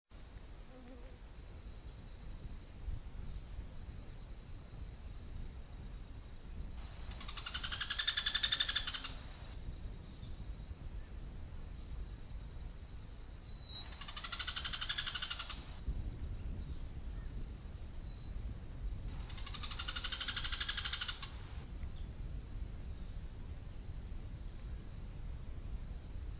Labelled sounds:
Buff-browed Foliage-gleaner (Syndactyla rufosuperciliata)
- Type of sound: call, song
- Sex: female, male
- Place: Parque Nacional Chaco, Sargento Cabral Department, Chaco Province, Argentina
- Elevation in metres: 80
- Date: 1998-08-22 08:00
- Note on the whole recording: Calls of one bird of unknown sex. An abundant bird in the humid Chaco forest near rivers and oxbow lakes